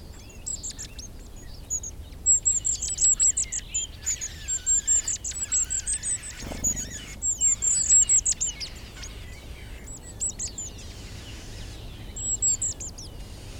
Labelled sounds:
Long-tailed Tit (Aegithalos caudatus)